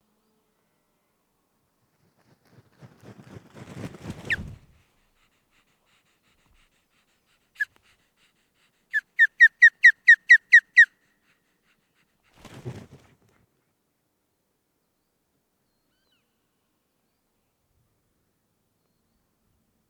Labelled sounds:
Western Osprey (Pandion haliaetus)
- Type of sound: breathing, call
- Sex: female
- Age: adult
- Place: near Ferness, Highland Council, Scotland, United Kingdom
- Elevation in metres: 200
- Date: 1999-06-11 16:30
- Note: female lands on nest, breathing and call. mic under bird. under licence